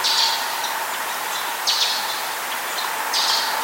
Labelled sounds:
Northern Mockingbird (Mimus polyglottos)
- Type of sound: call
- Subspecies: polyglottos
- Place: Yard, Croton, New York, United States
- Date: 2013-11-02 8:10
- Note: Habitat: suburban backyard. An explosive two-note "kyu-kyu" repeated three times. Mockingbird?